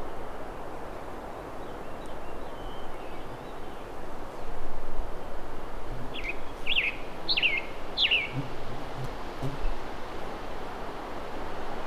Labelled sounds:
Western Tanager (Piranga ludoviciana)
- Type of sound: song